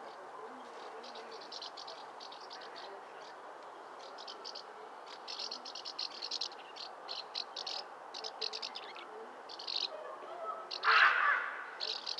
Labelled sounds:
Common House Martin (Delichon urbicum)
- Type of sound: flight call